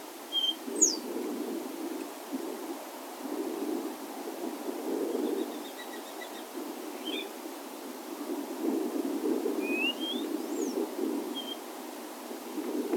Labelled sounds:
Common Starling (Sturnus vulgaris)